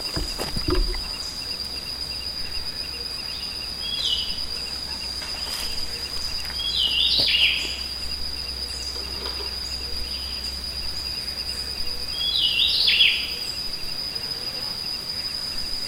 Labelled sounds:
Speckle-breasted Wren (Pheugopedius sclateri)
- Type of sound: long song
- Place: Guaduas, Cundinamarca, Colombia
- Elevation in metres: 1400
- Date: 2017-02-13 07:00
- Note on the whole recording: Same pair and song as XC365945, but longer. The cut is very long and It was cut in two parts, this the one